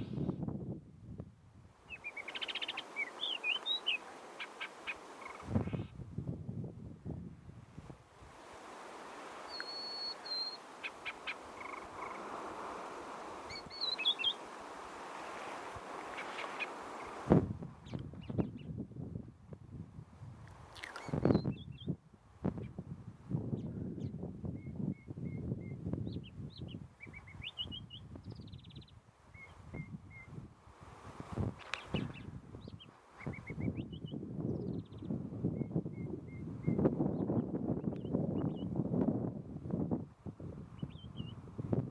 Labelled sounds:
Chestnut-vented Warbler (Curruca subcoerulea)
- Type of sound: song